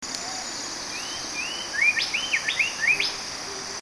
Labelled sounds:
Cinnamon-breasted Whistler (Pachycephala johni)
- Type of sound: song
- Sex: male
- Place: Obi highlands, North Maluku, Indonesia
- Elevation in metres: 950
- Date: 2010-03-16
- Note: after playback of its own song. In logged forest. Comment on vocalization in : Thibault M., Defos du Rau P., Pineau O. & Pangimangen W. 2013. New and interesting records for the Obi archipelago (north Maluku, Indonesia), including field observations and first description of the vocalisation of Moluccan Woodcock Scolopax rochussenii. Bull BOC 133(2): 83–115